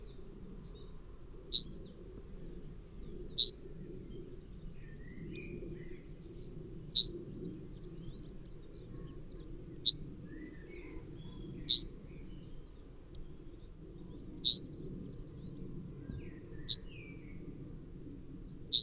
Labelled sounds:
Yellowhammer (Emberiza citrinella)
- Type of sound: call
- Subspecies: citrinella
- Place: Ryedale District (near West Lutton), North Yorkshire, England, United Kingdom
- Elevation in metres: 100
- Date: 2018-04-15 05:48